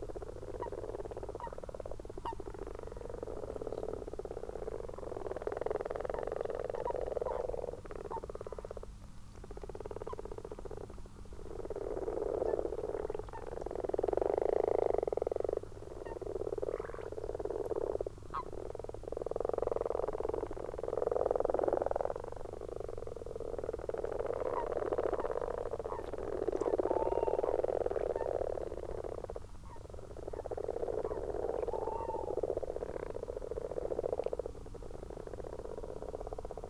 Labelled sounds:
Common Frog (Rana temporaria)
- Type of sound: advertisement call